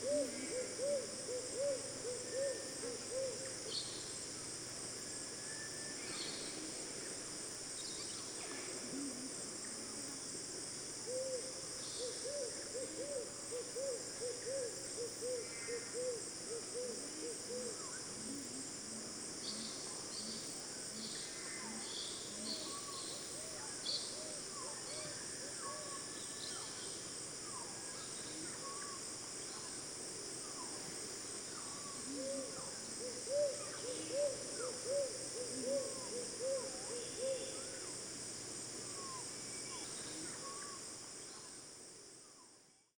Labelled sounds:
Claret-breasted Fruit Dove (Ptilinopus viridis)
- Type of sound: song